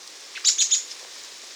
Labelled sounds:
Song Thrush (Turdus philomelos)
- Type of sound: alarm call, volleys
- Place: Ouessant, Finistère, Bretagne, France
- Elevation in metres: 20
- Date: 2020-08-16 09:00